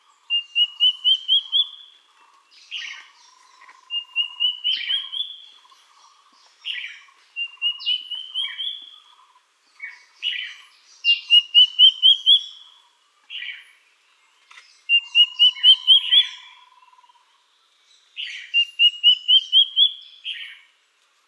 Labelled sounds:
Square-tailed Drongo-Cuckoo (Surniculus lugubris)
- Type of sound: song
- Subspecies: barussarum
- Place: Xishuangbanna Botanical Garden, Yunnan, China
- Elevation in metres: 850
- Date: 2012-04-01 10:00
- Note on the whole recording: Remnant seasonal evergreen broadleaf rainforest. Normalised, 8dB NR, 12dB HP 500Hz